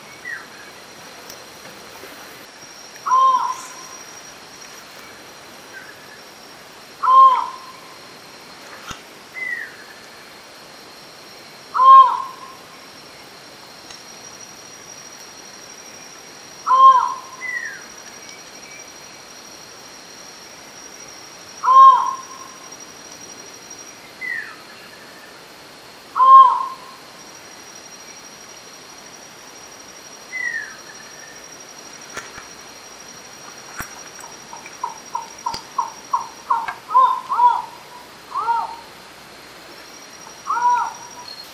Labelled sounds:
Collared Forest Falcon (Micrastur semitorquatus)